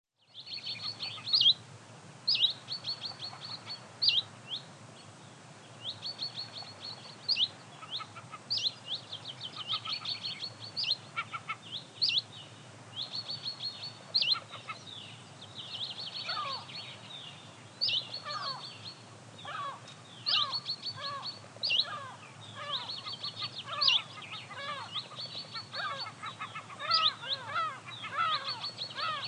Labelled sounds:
Common Chiffchaff (Phylloscopus collybita)
- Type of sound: call
- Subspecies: abietinus
- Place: Björn, Uppland, Sweden
- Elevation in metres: 50
- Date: 2012-04-30 07:15